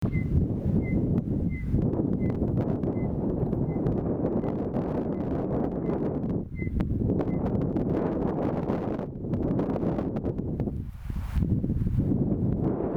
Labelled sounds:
Pririt Batis (Batis pririt)
- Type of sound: call
- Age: adult
- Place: Bankfontein campsite, Luckhof, Free State, South Africa
- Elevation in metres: 1200
- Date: 2022-08-23 09:30